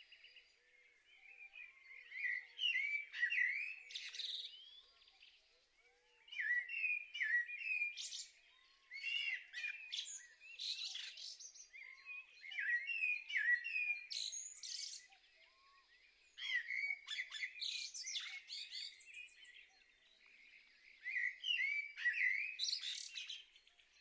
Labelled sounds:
Common Blackbird (Turdus merula)